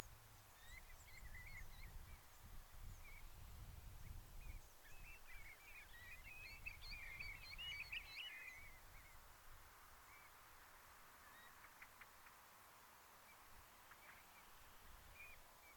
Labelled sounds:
European Golden Plover (Pluvialis apricaria)
- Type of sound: flight call
- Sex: female, male
- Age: adult
- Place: Great Britain (near Slamannan), Falkirk, Scotland, United Kingdom
- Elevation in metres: 160
- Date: 2023-11-10 19:00
- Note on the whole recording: Flock leaving Plateau after sunset